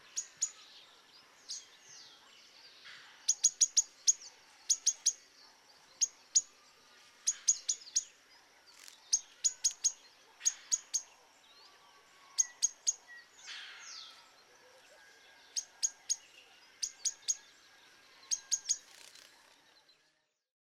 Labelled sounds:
Tawny-flanked Prinia (Prinia subflava)
- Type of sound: call